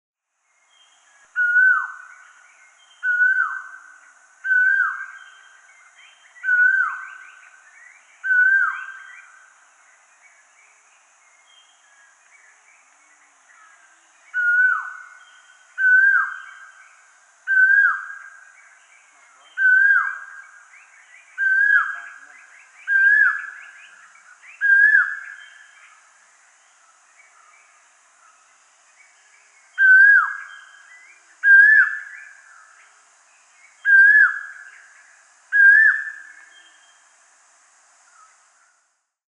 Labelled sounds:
Asian Koel (Eudynamys scolopaceus)
- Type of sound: song
- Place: Kitulgala Kelani Forest reserve, Sri Lanka
- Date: 2016-03-20 16:00